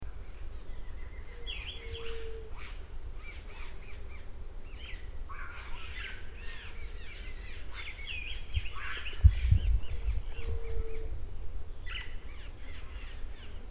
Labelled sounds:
Greenish Schiffornis (Schiffornis virescens)
- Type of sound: song
- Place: Forestal Belga (Cruce Caballero), San Pedro, Misiones, Argentina
- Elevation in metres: 420
- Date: 2019-10-11 10:00
- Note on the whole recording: BLL516-44 "AVES ARGENTINAS/AOP Inventario Fauna"